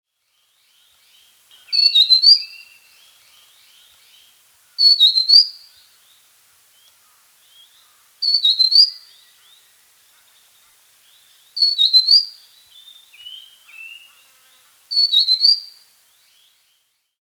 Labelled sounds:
Grey-headed Canary-flycatcher (Culicicapa ceylonensis)
- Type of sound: song
- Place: Dongagali, Pakistan
- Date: 1996-07-19